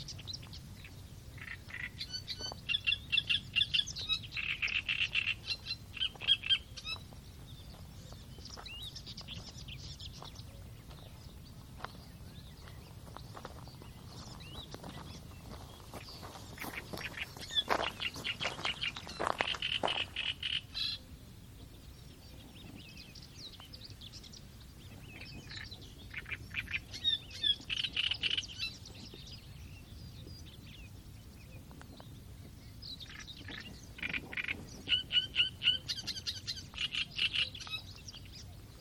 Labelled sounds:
Great Reed Warbler (Acrocephalus arundinaceus)
- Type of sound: song